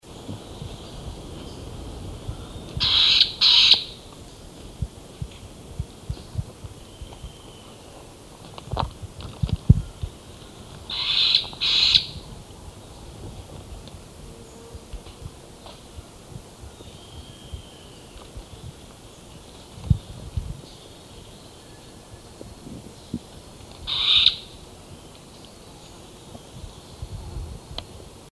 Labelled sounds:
Olive-backed Woodcreeper (Xiphorhynchus triangularis)
- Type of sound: alarm call
- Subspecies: triangularis
- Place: Morona-Santiago: w-slope Cord. de Cutucú, Ecuador
- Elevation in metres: 1505
- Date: 2002-08-19 08:25